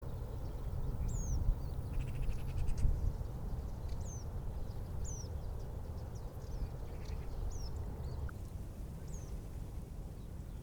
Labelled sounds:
Red-throated Pipit (Anthus cervinus)
- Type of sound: flight call
- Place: Novocheboksarsk, gorod Novocheboksarsk, Chuvashia, Russian Federation
- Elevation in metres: 60
- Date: 2013-09-04 09:00